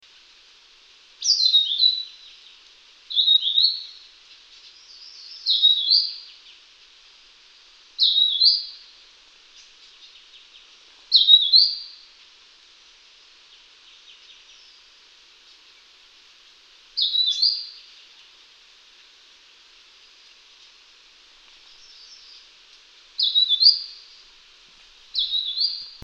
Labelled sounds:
Grey-headed Canary-flycatcher (Culicicapa ceylonensis)
- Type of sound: song
- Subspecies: calochrysea
- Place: forest at summit of Bach Ma National Park, Vietnam
- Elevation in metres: 1300
- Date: 2017-02-16 07:19